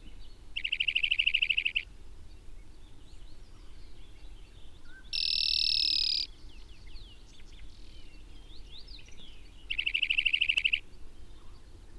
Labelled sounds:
Rock Wren (Salpinctes obsoletus)
- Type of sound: song